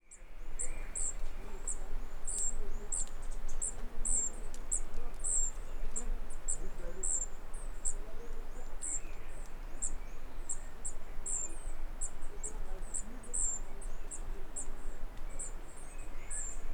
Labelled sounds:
Madeira Firecrest (Regulus madeirensis)
- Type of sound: call
- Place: Ilha (near Santana), Madeira, Portugal
- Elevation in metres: 1100
- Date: 2022-08-25 10:30